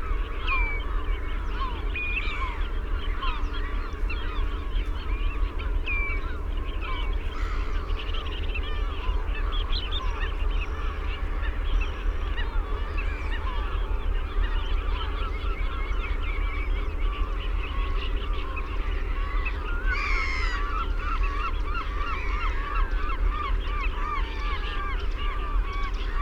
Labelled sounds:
Black-headed Gull (Chroicocephalus ridibundus)
- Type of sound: call